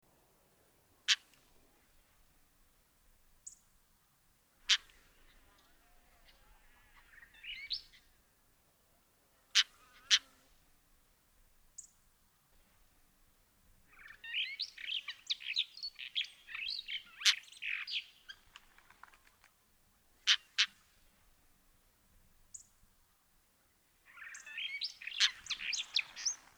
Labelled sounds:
Pied Wheatear (Oenanthe pleschanka)
- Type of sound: call
- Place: Negele - Filtu Road, 32 km east of Negele, Ethiopia
- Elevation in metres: 1200
- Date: 2015-01-04 10:00
- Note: natural vocalization; calls from a male bird perched low in a small open patch in dense thornscrub